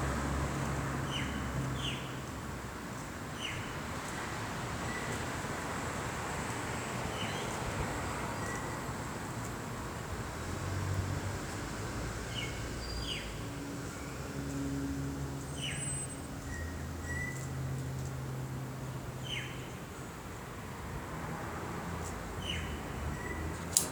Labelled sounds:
Australian White Ibis (Threskiornis molucca)
- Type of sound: call